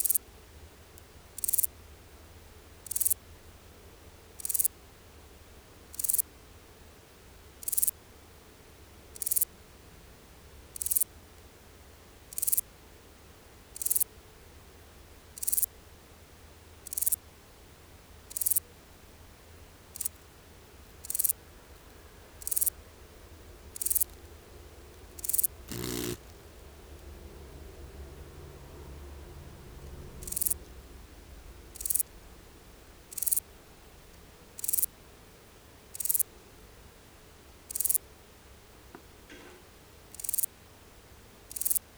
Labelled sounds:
Sardinian Straw Grasshopper (Euchorthippus sardous)
- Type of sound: calling song